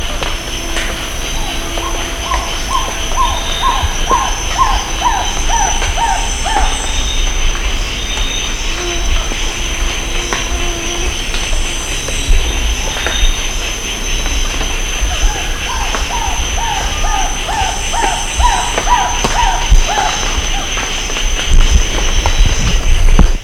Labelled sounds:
Choco Trogon (Trogon comptus)
- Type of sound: call
- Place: Bilsa Research Station, Ecuador
- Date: 2002-10-09 08:00
- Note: Perch height 30 m. Distance to mike: 40 m. two bursts of calling. Habitat: Evergreen foothill forest. Ref: EC05A95